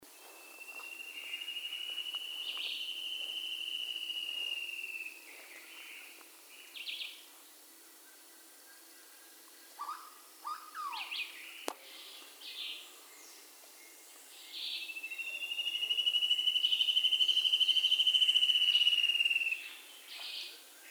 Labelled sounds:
Spot-backed Antshrike (Hypoedaleus guttatus)
- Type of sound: song
- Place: Brazil Parque Estatal Carlos Botelho, Sao Paulo state, Brazil
- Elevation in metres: 750
- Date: 2006-11-01 09:50